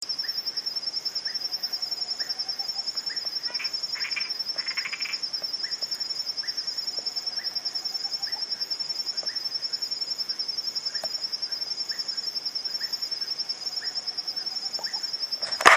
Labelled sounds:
Tropical Screech Owl (Megascops choliba)
- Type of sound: song
- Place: Porto Estrela, Mato Grosso, Brazil
- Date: 2017-09-08 19:30